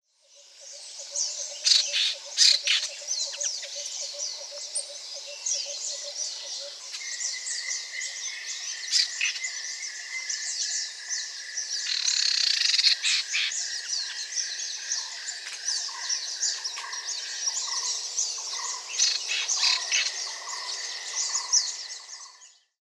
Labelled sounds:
Pin-striped Tit-Babbler (Mixornis gularis)
- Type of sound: call
- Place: Fraser's Hill, Pahang, Malaysia
- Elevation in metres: 1200
- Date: 2019-09-14 08:00